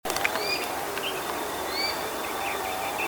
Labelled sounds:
Rufous-thighed Hawk (Accipiter erythronemius)
- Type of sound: call
- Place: Itamonte, Itamonte, Minas Gerais, Brazil
- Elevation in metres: 1500
- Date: 2014-11-20 08:07